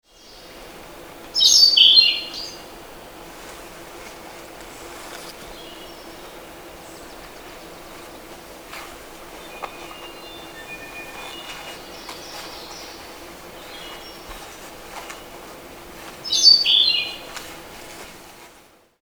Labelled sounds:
Black-headed Nightingale-Thrush (Catharus mexicanus)
- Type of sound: song
- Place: Cusuco National Park, Honduras
- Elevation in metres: 1100
- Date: 2014-06-09 08:00
- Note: Note different inflections in song between other recordings of Black-headed Nightingale-thrush from the park